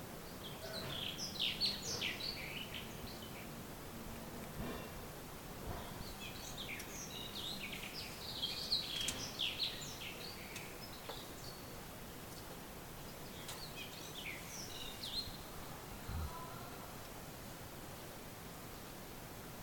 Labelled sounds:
Blue Rock Thrush (Monticola solitarius)
- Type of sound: song